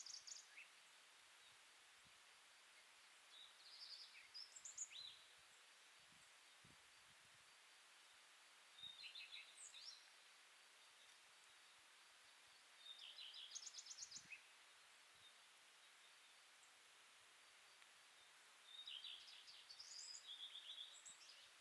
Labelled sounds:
Common Redstart (Phoenicurus phoenicurus)